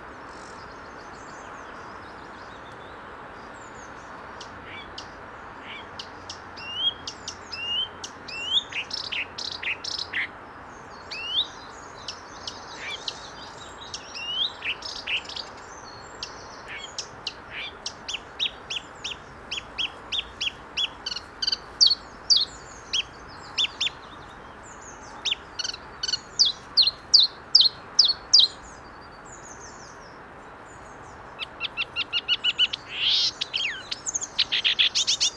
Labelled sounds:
Marsh Warbler (Acrocephalus palustris)
- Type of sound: song